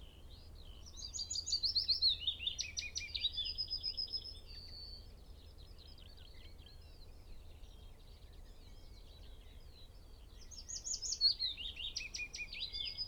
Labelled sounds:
Willow Warbler (Phylloscopus trochilus)
- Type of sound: song